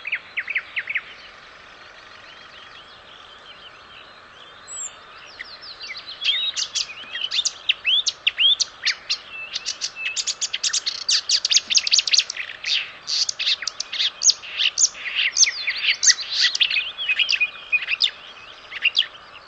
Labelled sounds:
Marsh Warbler (Acrocephalus palustris)
- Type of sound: song